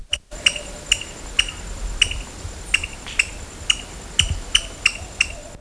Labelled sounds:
Snethlage's Tody-Tyrant (Hemitriccus minor)
- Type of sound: call
- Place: Noel Kempff Mercado National Park, El Ecanto, Bolivia
- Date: 2002-10-30
- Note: Perch height 2 m. Distance to mike: 4 m. series of contact or alarm calls. Habitat: Evergreen lowland forest, Terra firme forest. Ref: NKM02B158